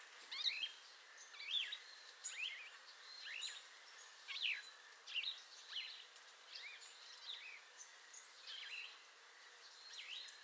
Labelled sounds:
Plumbeous Vireo (Vireo plumbeus)
- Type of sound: song